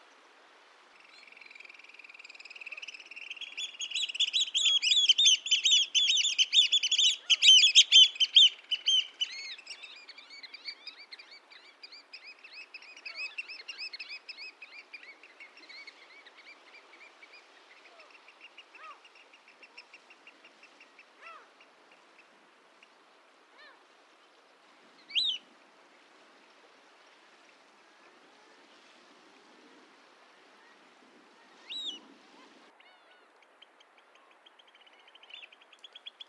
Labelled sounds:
Eurasian Oystercatcher (Haematopus ostralegus)
- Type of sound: call, song
- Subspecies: osculans
- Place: Buan, Jeollabuk-do, South Korea
- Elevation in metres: 10
- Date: 2017-04-07 07:00